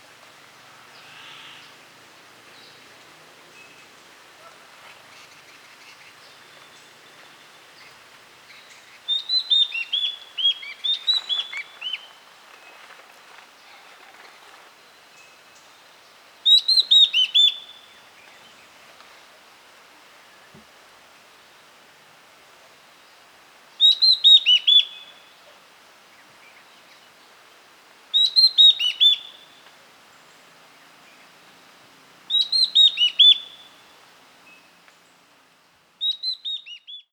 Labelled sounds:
Mountain Wren-Babbler (Gypsophila crassa)
- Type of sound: song